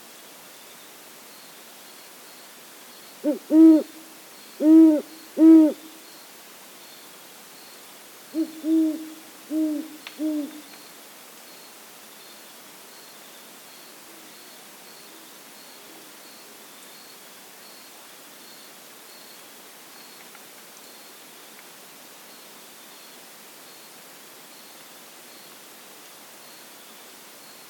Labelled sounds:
Great Horned Owl (Bubo virginianus)
- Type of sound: song